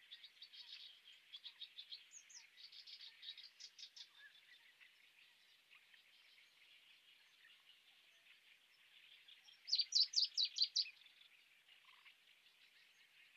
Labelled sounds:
Black-browed Reed Warbler (Acrocephalus bistrigiceps)
- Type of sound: song